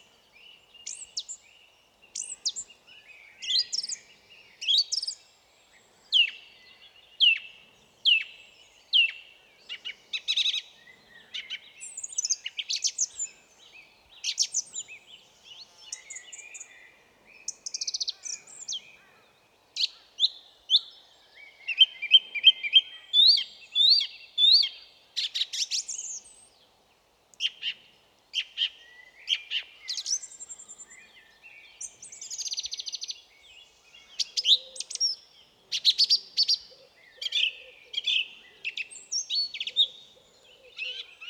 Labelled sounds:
Song Thrush (Turdus philomelos)
- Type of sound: song